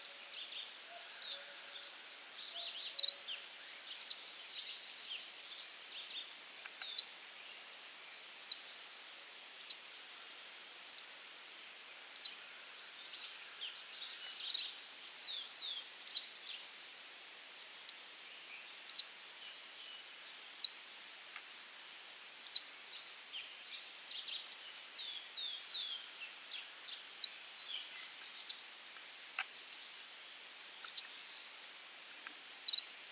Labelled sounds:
Yellow-browed Warbler (Phylloscopus inornatus)